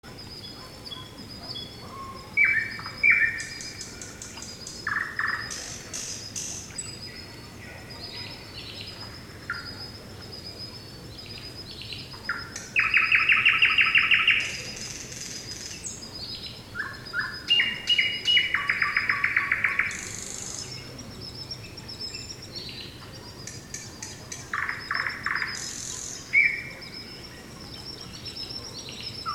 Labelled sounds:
Thrush Nightingale (Luscinia luscinia)
- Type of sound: song
- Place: Kokshamary, Zvenigovsky District, Mari El Republic, Russian Federation
- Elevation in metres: 50
- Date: 2021-05-11 05:30